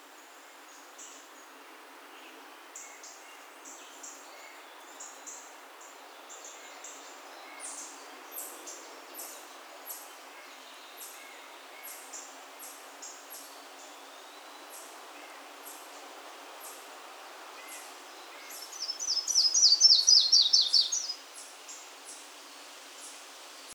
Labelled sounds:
Yellow-throated Warbler (Setophaga dominica)
- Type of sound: song